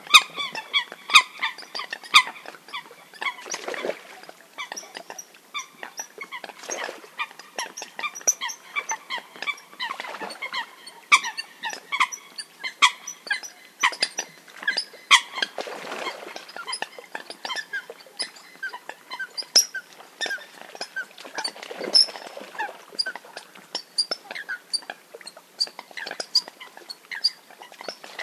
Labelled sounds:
Eurasian Coot (Fulica atra)
- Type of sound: call